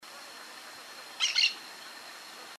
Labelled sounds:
Yellow-chevroned Parakeet (Brotogeris chiriri)
- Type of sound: call
- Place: Rio Pixaim, Poconé, Mato Grosso, Brazil
- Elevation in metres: 110
- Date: 2007-07-09 12:11